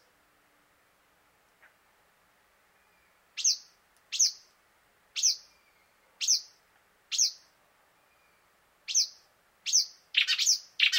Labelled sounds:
Marsh Warbler (Acrocephalus palustris)
- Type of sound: song